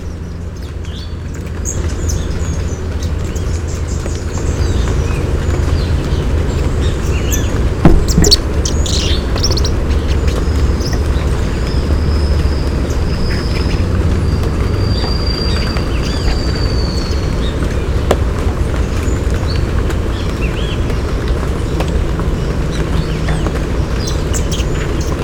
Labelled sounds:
Scaly-breasted Hummingbird (Phaeochroa cuvierii)
- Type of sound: song